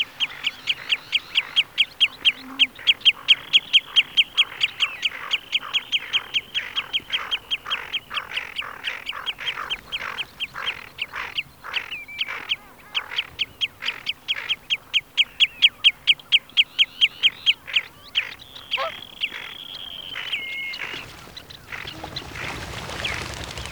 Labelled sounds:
Common Redshank (Tringa totanus)
- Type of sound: alarm call